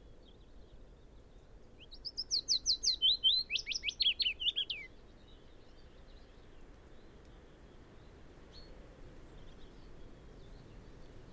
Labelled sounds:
Willow Warbler (Phylloscopus trochilus)
- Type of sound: song